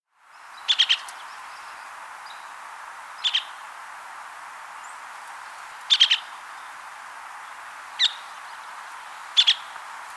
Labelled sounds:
Andean Parakeet (Bolborhynchus orbygnesius)
- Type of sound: call
- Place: Peñas, Cuzco, Peru
- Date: 2009-08-01 15:00
- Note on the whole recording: ID certainty 100%. (Archiv. tape 547 side A track 151 seq. A)